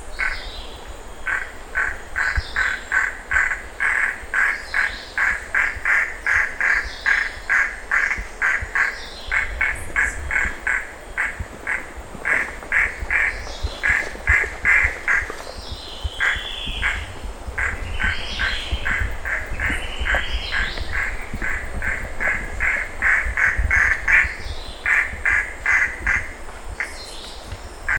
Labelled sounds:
Orange-fronted Barbet (Capito squamatus)
- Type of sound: call